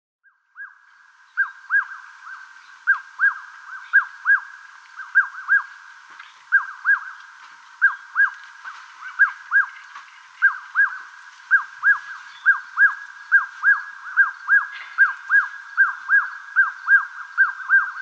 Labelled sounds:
Freckled Nightjar (Caprimulgus tristigma)
- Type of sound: song
- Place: Erongo Wilderness Lodge, Namibia
- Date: 2016-11-12 5:00